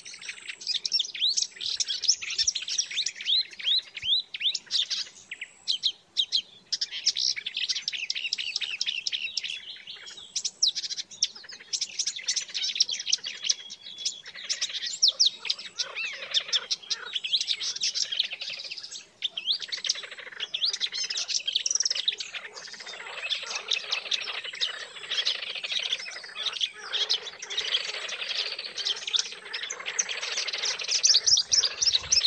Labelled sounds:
Marsh Warbler (Acrocephalus palustris)